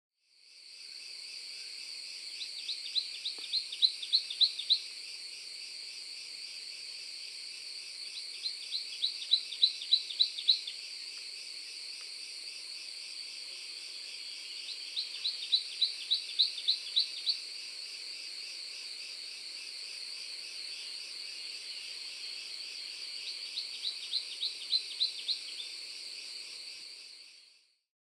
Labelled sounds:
Black-eared Shrike-babbler (Pteruthius melanotis)
- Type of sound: song
- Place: Old road area. Fraser's Hill (Bukit Fraser), Pahang, Malaysia
- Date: 2014-05-27 15:00